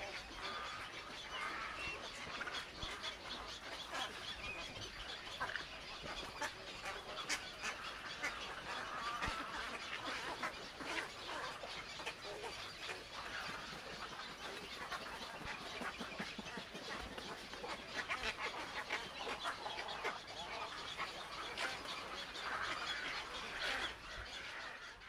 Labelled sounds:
Western Cattle Egret (Bubulcus ibis)
- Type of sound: call